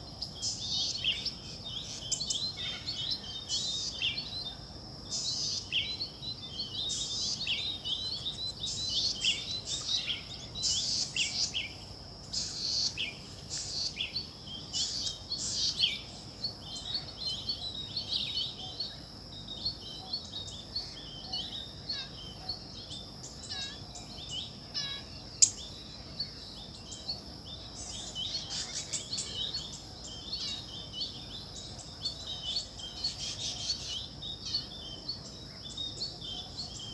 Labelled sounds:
Golden-headed Cisticola (Cisticola exilis)